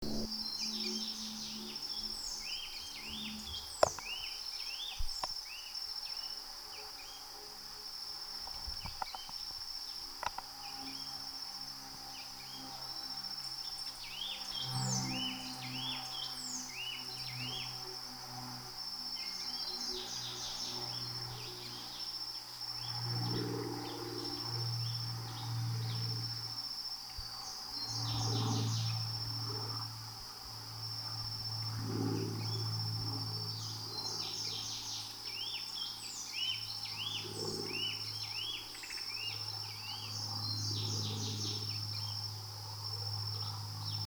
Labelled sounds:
Grey-headed Tanager (Eucometis penicillata)
- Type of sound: song
- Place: Três Lagoas, Mato Grosso do Sul, Brazil
- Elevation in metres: 320
- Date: 2013-11-12 06:30
- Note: FCF0846 - Fonoteca Casa da Floresta